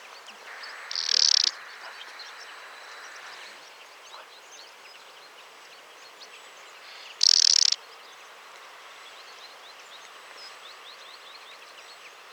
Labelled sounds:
Mistle Thrush (Turdus viscivorus)
- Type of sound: flight call, Bird in migration
- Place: Héliport CROSS Gris Nez (near Audinghen), Pas-de-Calais, Hauts-de-France, France
- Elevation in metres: 50
- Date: 2022-10-31 09:00